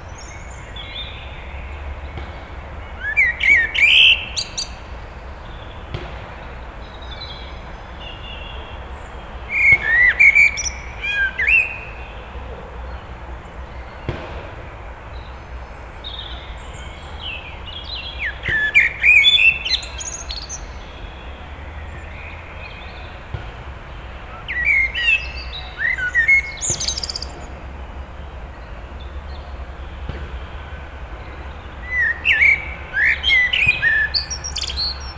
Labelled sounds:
Common Blackbird (Turdus merula)
- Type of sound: song